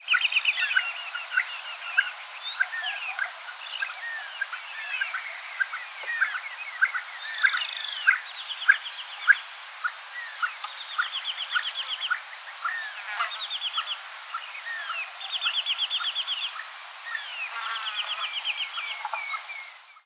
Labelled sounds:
See-see Partridge (Ammoperdix griseogularis)
- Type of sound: song
- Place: Geno protected area, Iran
- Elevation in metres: 950
- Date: 2019-04-29 07:30